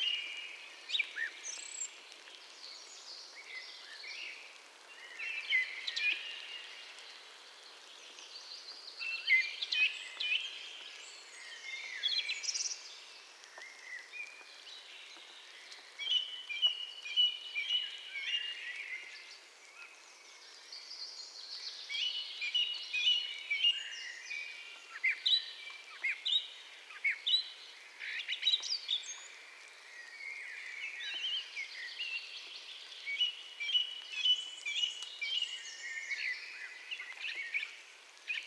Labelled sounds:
Song Thrush (Turdus philomelos)
- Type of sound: song